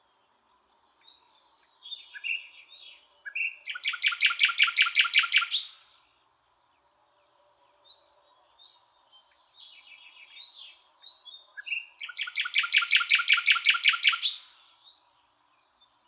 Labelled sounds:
Common Nightingale (Luscinia megarhynchos)
- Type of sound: song